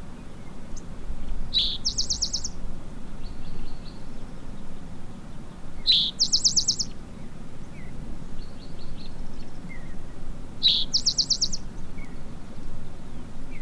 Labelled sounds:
Spotted Towhee (Pipilo maculatus)
- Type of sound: song